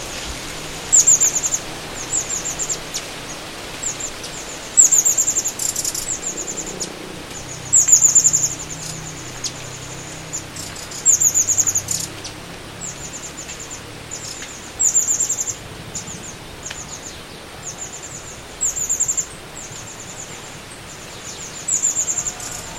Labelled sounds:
Pygmy Bushtit (Aegithalos exilis)
- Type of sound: call, song
- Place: Cibodas Botanical Gardens, Java, Indonesia
- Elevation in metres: 1100
- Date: 2014-10-02 11:30